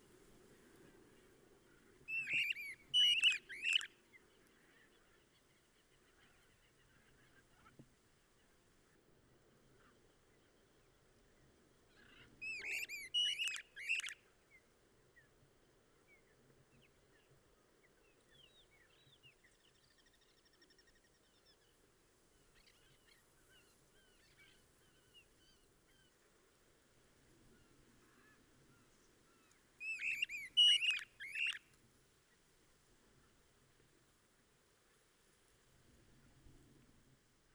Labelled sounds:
Streamer-tailed Tyrant (Gubernetes yetapa)
- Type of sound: duet, song
- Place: Santa Ana (near Melindre), Yacuma, Departamento del Beni, Bolivia
- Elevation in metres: 150
- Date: 2023-08-28 08:43